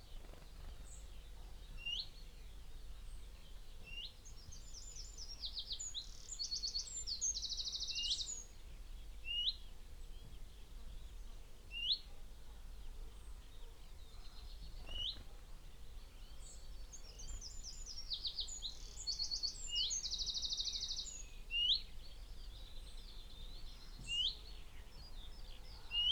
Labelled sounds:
Willow Warbler (Phylloscopus trochilus)